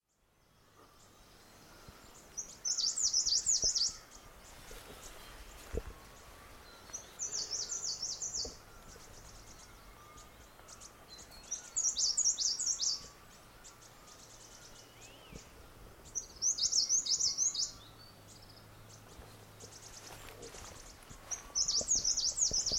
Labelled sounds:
Blyth's Leaf Warbler (Phylloscopus reguloides)
- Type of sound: call, song
- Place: Eagles Nest Lama Camp, India
- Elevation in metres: 2100
- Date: 2015-04-06 06:00
- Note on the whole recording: Singing from low exposed trees by track just above Lama. Seen. Mixed flock nearby